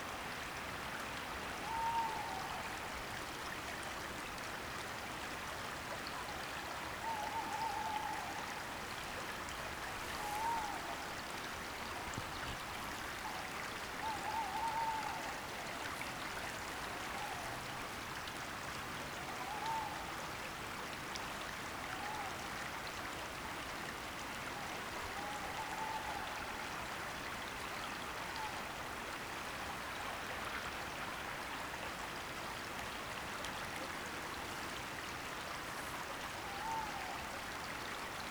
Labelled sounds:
Tawny Owl (Strix aluco)